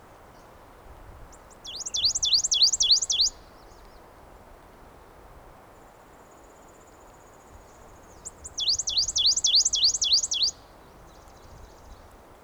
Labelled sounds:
Western Crowned Warbler (Phylloscopus occipitalis)
- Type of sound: song
- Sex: male
- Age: adult
- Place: Shimla (near Madhaon), Shimla Division, Himachal Pradesh, India
- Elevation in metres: 2900
- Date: 2023-05-29 16:00